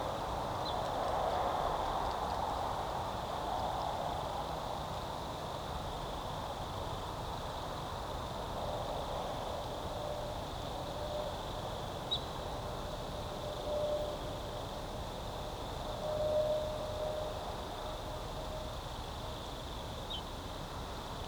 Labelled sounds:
Ortolan Bunting (Emberiza hortulana)
- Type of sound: nocturnal flight call
- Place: Forêt de Sénart (near Draveil), Essonne, Île-de-France, France
- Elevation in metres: 90
- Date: 2020-08-20 02:56
- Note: 3 tslew bas